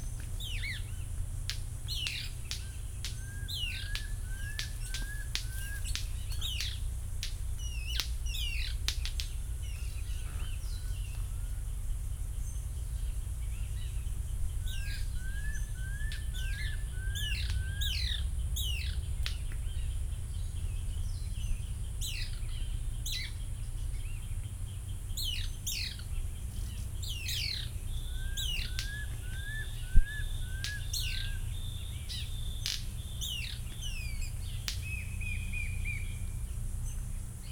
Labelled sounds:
Golden-collared Manakin (Manacus vitellinus)
- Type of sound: song